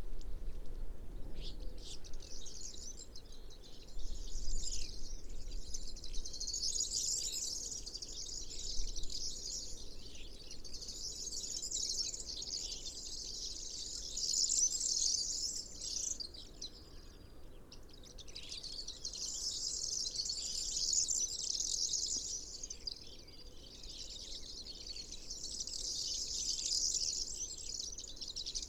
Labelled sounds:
Corn Bunting (Emberiza calandra)